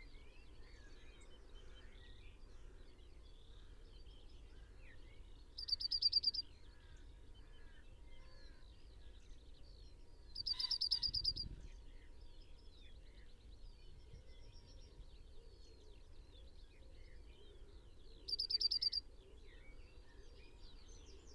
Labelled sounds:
Yellowhammer (Emberiza citrinella)
- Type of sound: call